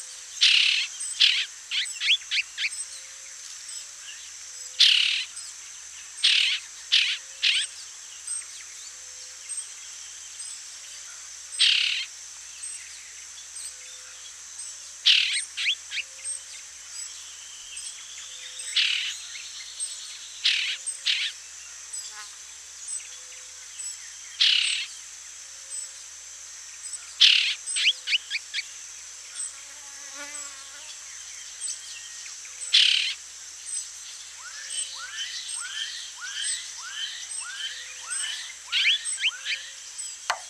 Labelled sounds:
Black-capped Donacobius (Donacobius atricapilla)
- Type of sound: song